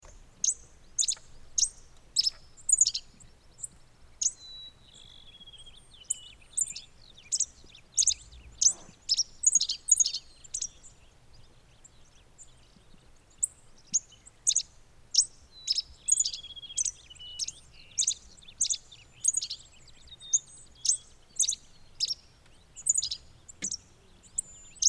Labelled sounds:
Botteri's Sparrow (Peucaea botterii)
- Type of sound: song, chatter song
- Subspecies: arizonae
- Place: Buenos Aires National Wildlife Refuge, Pima County, Arizona, United States
- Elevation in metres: 1000
- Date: 2008-09-11